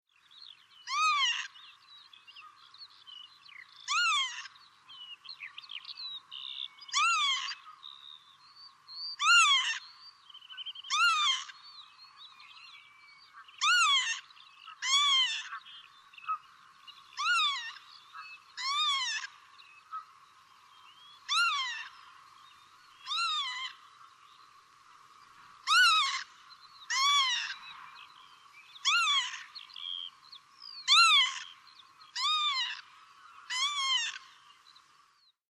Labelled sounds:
Northern Lapwing (Vanellus vanellus)
- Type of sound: call
- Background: (Achtergrond: Veldleeuwerik)
- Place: Achterhaven Zeebrugge, West-Vlaanderen, Belgium
- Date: 2008-05-18 08:30